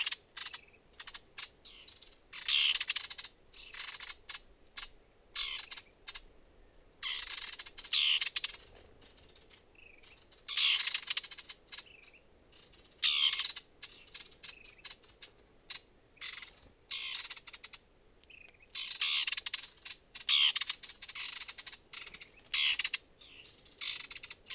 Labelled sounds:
Moustached Wren (Pheugopedius genibarbis)